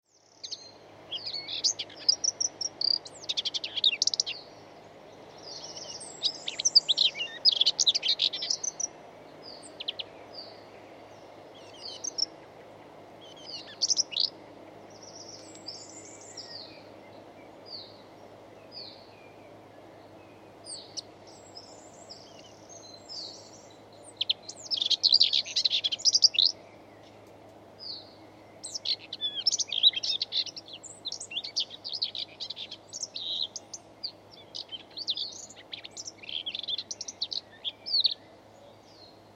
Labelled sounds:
Common Whitethroat (Curruca communis)
- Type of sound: song
- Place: Alto das Rabadeiras, Forcarei, Galicia, Spain
- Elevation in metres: 700
- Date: 2022-05-01 13:00